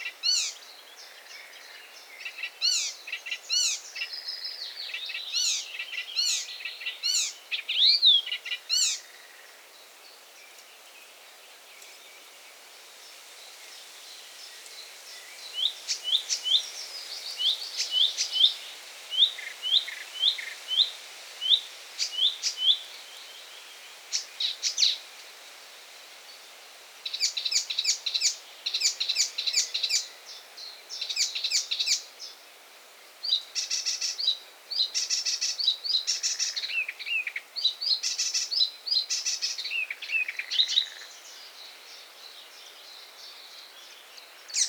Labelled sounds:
Icterine Warbler (Hippolais icterina)
- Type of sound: song